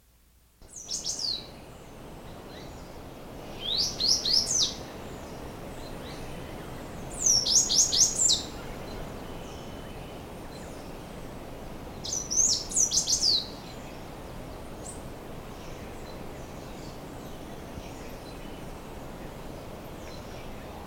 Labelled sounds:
Dusky-headed Brushfinch (Atlapetes fuscoolivaceus)
- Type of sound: song
- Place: PNN Cueva de los Guácharos, Acevedo, Huila, Colombia
- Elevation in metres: 1810
- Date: 2001-11-01